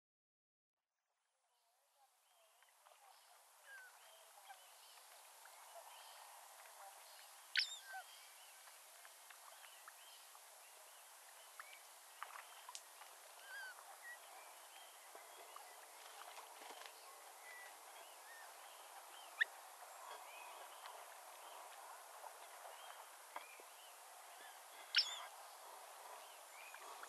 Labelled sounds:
Spectacled Tyrant (Hymenops perspicillatus)
- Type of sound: call
- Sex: female
- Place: Contulmo, Arauco Province, Bio-Bio, Chile
- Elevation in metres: 10
- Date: 2014-03-02 17:30
- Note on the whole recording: A female was flying between Scirpus spp. and seems to care about another female, probable juvenile, that was foraging in the ground. Contact call I think